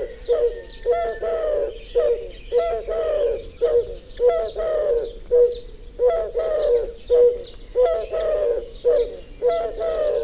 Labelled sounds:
Eurasian Tree Sparrow (Passer montanus)
- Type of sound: song